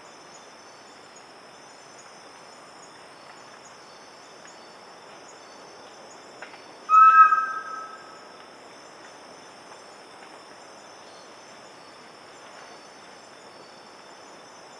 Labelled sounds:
Sulawesi Scops Owl (Otus manadensis)